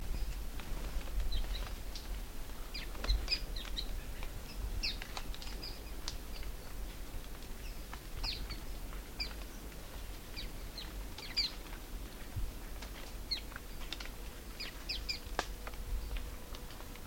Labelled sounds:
Christmas White-eye (Zosterops natalis)
- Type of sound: call
- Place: Christmas Island, Australia
- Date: 1999-05-13
- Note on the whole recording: Previously published on AVoCet as AV5742. Certainty: 100%. ID determined by: seen. GPS: GeoHack